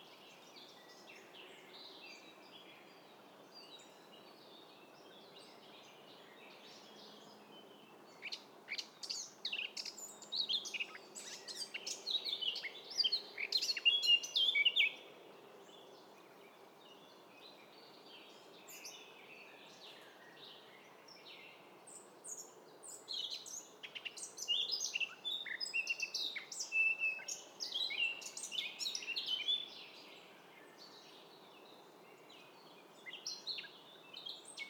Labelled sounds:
Eurasian Blackcap (Sylvia atricapilla)
- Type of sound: song